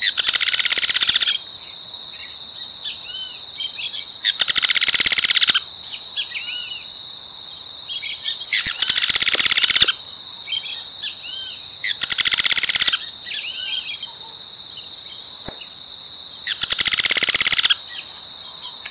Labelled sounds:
Yellow-chinned Spinetail (Certhiaxis cinnamomeus)